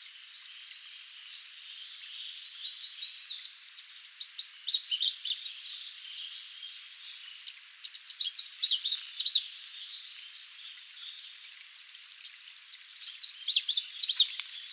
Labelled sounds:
Canada Warbler (Cardellina canadensis)
- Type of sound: song